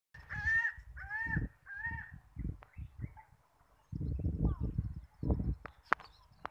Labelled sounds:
Augur Buzzard (Buteo augur)
- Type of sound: flight call
- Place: kwakilusu, oloitoktok, Kenya
- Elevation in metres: 1400
- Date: 2018-05-16 18:20